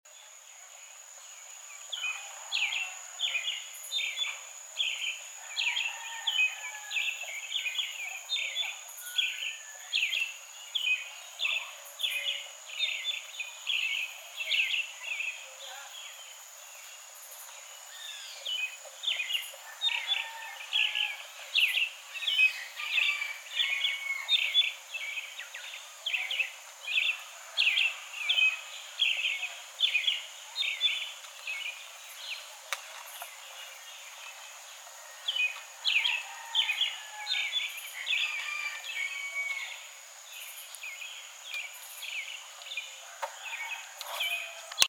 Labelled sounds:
Black-billed Thrush (Turdus ignobilis)
- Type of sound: song
- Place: Finca San Jorge, Morelia/Caquetá, Colombia
- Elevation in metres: 240
- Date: 2021-01-07 11:30